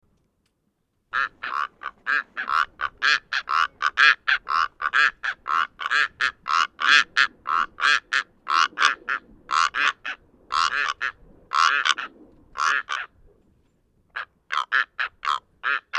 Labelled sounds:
Karoo Korhaan (Eupodotis vigorsii)
- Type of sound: call
- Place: Karoo National Park, Western Cape, South Africa
- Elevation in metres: 950
- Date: 2015-09-19 17:20
- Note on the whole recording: calls from the same pair as in XC292583